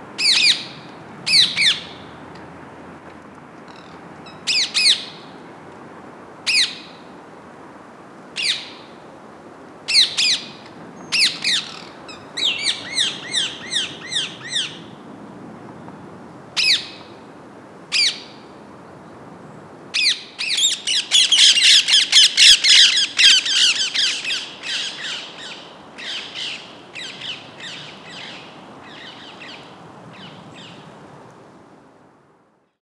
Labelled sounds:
Rose-ringed Parakeet (Psittacula krameri)